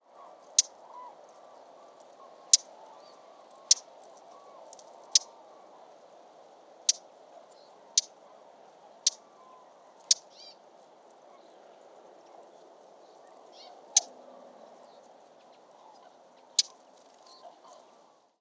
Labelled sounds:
Lesser Whitethroat (Curruca curruca)
- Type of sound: call
- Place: Degernäs, Umeå, Västerbottens län, Sweden
- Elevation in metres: 10
- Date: 2019-09-09 09:00